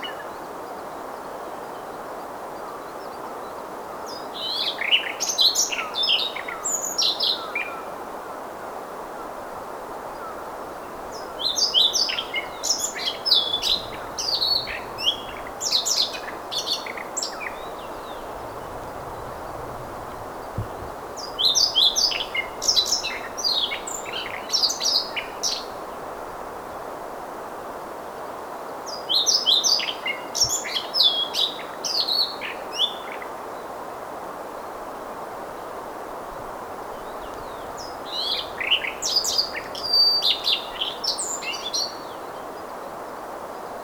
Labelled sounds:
Siberian Rubythroat (Calliope calliope)
- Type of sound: song